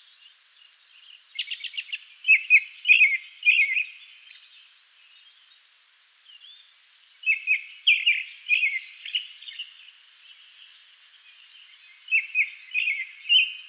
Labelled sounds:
American Robin (Turdus migratorius)
- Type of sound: song